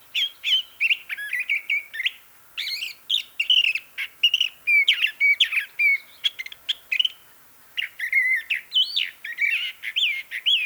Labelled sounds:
Curve-billed Thrasher (Toxostoma curvirostre)
- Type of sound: song